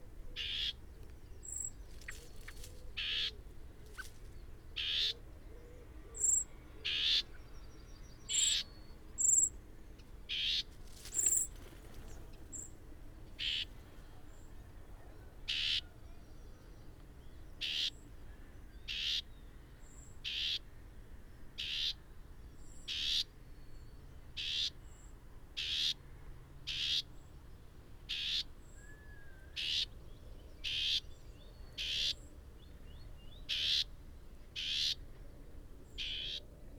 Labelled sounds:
Common Whitethroat (Curruca communis)
- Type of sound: call
- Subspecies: communis
- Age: adult
- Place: Ryedale District, (near Helperthorpe), North Yorkshire, England, United Kingdom
- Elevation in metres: 80
- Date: 2020-07-21 07:42